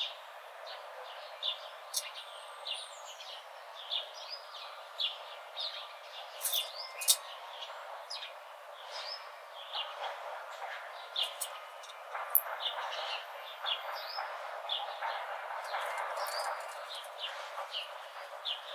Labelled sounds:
House Sparrow (Passer domesticus)